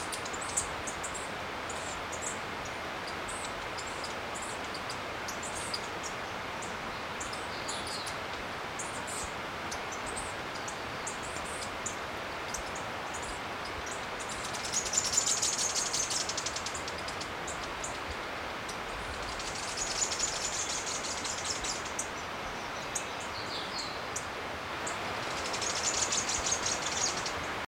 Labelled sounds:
Piura Hemispingus (Sphenopsis piurae)
- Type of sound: song